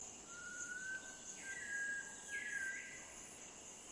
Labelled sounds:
Finsch's Rufous Thrush (Stizorhina finschi)
- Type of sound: song
- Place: Parc National du Banco, Ivory Coast
- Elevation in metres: 30
- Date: 2016-12-19 13:00